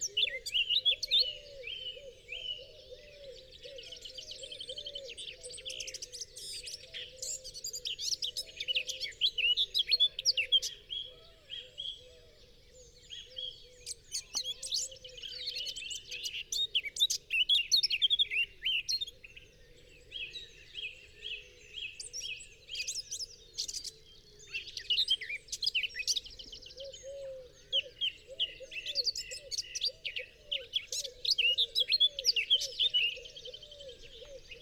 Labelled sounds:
Eurasian Blackcap (Sylvia atricapilla)
- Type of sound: song